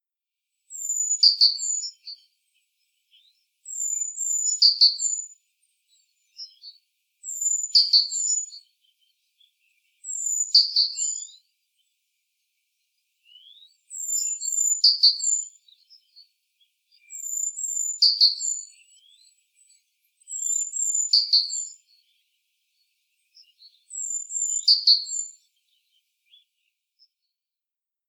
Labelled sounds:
Great Tit (Parus major)
- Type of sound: call, song
- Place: Essen-Werden, Ruhrgebiet, Nordrhein-Westfalen, Germany
- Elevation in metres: 90
- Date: 2015-03-18 14:29